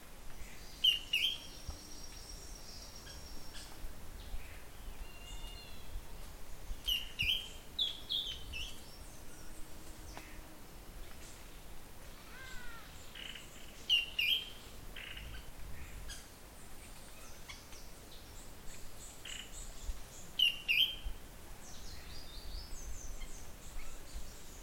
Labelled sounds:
Ferruginous Antbird (Drymophila ferruginea)
- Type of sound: song
- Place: Vale da Revolta, Teresópolis, Rio de Janeiro, Brazil
- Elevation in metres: 1000
- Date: 2016-05-27 10:30